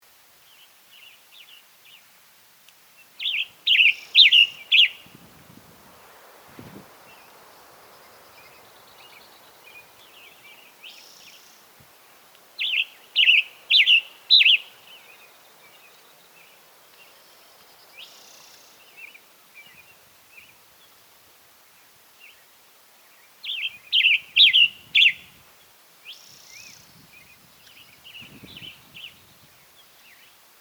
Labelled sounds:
Western Tanager (Piranga ludoviciana)
- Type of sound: song
- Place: Sunrise Camp, Pinenut Mountains, Douglas County, Nevada, United States
- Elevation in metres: 2000
- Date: 2019-05-08 09:30